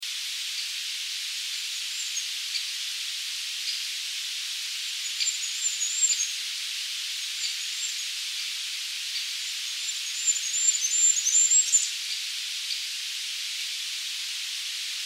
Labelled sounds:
Goldcrest (Regulus regulus)
- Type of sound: song
- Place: Schortens, Friesland, Niedersachsen, Forst Upjever, Germany
- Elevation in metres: 15
- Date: 2015-02-26 17:24
- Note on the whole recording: Upjever Forest, dense mixed stand of young trees, at 01:05 warning(?) calls from other idividuals